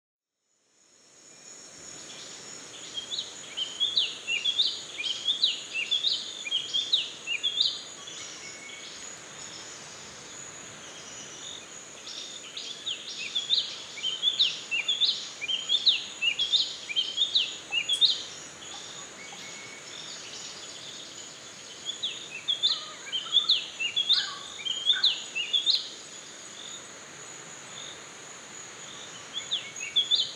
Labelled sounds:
Fairy Gerygone (Gerygone palpebrosa)
- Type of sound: song
- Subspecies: personata
- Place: Russell River NP, Queensland, Australia
- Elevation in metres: 10
- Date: 2020-01-21 06:30